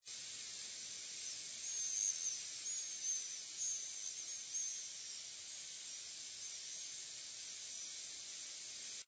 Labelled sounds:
Plain Swift (Apus unicolor)
- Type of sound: flight call
- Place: Isla de el Hierro (near Villa de Valverde), Santa Cruz de Tenerife, Canarias, Spain
- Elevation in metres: 160
- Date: 2020-04-29 06:00